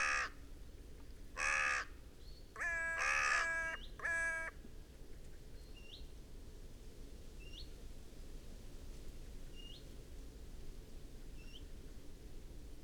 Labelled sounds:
Carrion Crow (Corvus corone)
- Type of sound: call
- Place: Ryedale District (near West Heslerton), North Yorkshire, England, United Kingdom
- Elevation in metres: 160
- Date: 2017-08-11 07:07